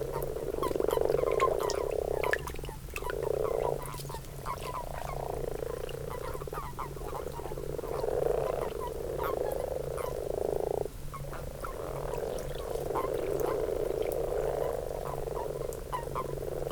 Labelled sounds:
Common Frog (Rana temporaria)
- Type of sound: advertisement call